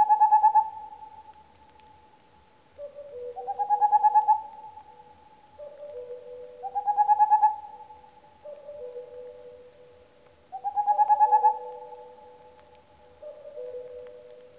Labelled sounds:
Boreal Owl (Aegolius funereus)
- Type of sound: song